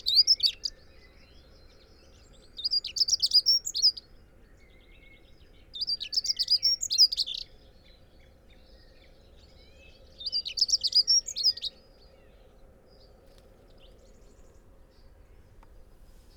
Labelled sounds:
Dunnock (Prunella modularis)
- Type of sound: song
- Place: Ryedale District (near West Lutton), North Yorkshire, England, United Kingdom
- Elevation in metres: 100
- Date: 2017-03-26 07:31